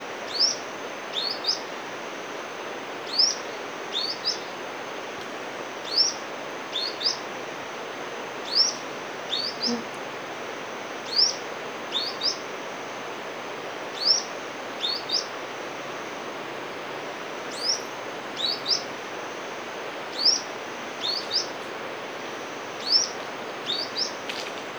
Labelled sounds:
Ochre-cheeked Spinetail (Synallaxis scutata)
- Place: SW and above San Juan de Oro, Puno, Peru
- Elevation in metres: 1400
- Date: 2021-10-10 11:37